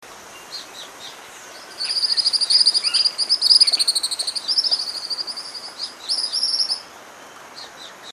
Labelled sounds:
Tropical Kingbird (Tyrannus melancholicus)
- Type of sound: song
- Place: Hotel Valle Escondido, Costa Rica
- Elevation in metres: 400
- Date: 2002-07-19